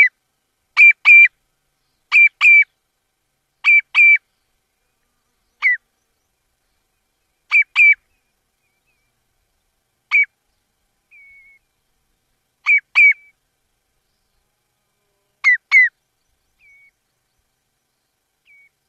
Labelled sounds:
Common Redshank (Tringa totanus)